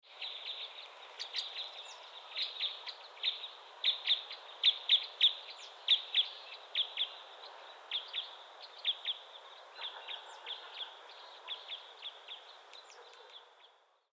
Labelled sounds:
Red Crossbill (Loxia curvirostra)
- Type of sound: flight call
- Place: Gmina Lipowiec Kościelny, Mława County, Masovian Voivodeship, Poland
- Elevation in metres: 160
- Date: 2014-02-08 11:00